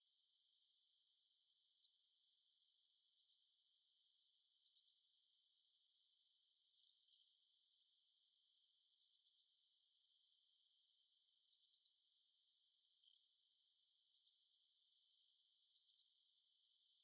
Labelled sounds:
Eurasian Blue Tit (Cyanistes caeruleus)
- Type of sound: subsong
- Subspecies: caeruleus
- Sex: male
- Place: Premià de Mar, Spain
- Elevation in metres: 0
- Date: 2020-01-23 17:00